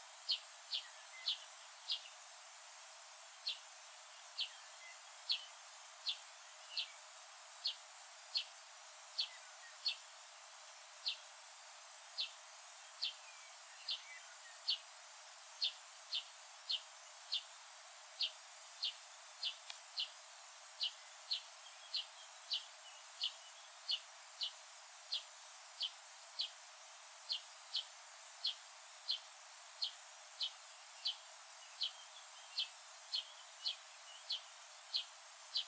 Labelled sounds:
Eurasian Tree Sparrow (Passer montanus)